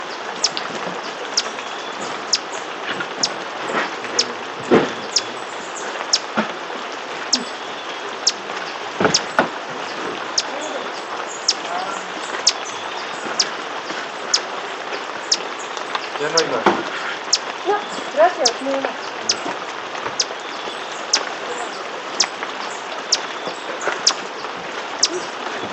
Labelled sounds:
Fawn-breasted Brilliant (Heliodoxa rubinoides)
- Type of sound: call
- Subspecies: aequatorialis
- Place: Bellavista, Pichincha, Ecuador
- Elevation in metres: 2100
- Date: 2011-11-13 9:00